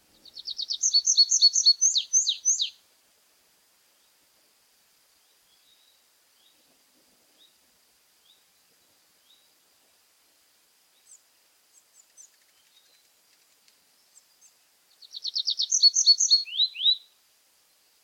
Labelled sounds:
Semicollared Flycatcher (Ficedula semitorquata)
- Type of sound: song